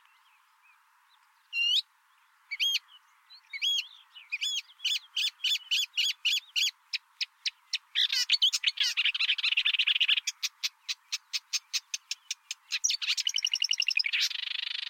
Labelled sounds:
Marsh Warbler (Acrocephalus palustris)
- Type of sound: song